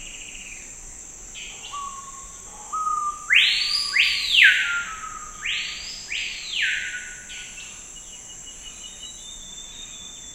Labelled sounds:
Screaming Piha (Lipaugus vociferans)
- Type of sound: song